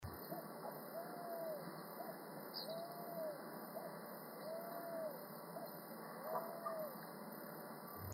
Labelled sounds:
Pale-vented Pigeon (Patagioenas cayennensis)
- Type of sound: song
- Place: Ferreira Gomes, Amapá, Brazil
- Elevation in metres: 70
- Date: 2017-06-20 08:30